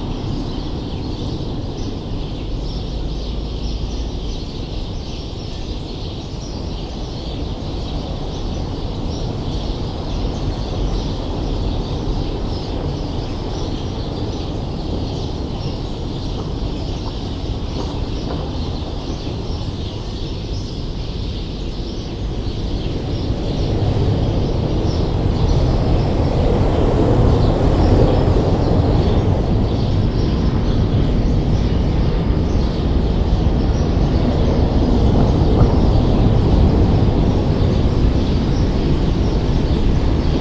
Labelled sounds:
House Sparrow (Passer domesticus)
- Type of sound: song